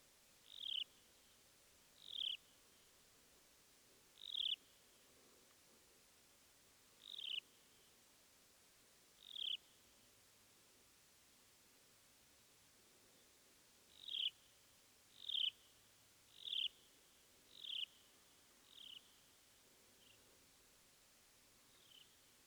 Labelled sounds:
Desert Lark (Ammomanes deserti)
- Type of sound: song
- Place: Province de Boulemane, Fès-Meknès, Morocco
- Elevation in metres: 1200
- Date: 2019-05-12 06:30